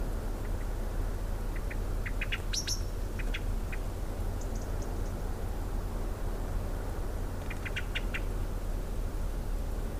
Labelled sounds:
Common Blackbird (Turdus merula)
- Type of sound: alarm call
- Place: Strandcamping Groede, camping in Zeeland direct aan zee (near Groede), Sluis, Zeeland, Netherlands
- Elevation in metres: 0
- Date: 2020-10-17 06:38